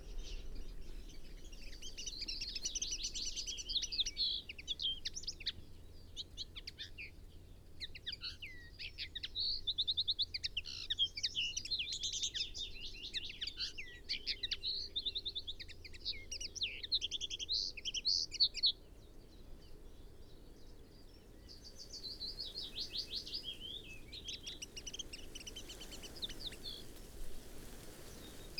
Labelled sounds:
Common Linnet (Linaria cannabina)
- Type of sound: song
- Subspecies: cannabina
- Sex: male
- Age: adult
- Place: Ryedale District (near West Lutton), North Yorkshire, England, United Kingdom
- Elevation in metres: 90
- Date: 2022-05-07 08:31
- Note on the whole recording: Linnet song ... not edited ... background noise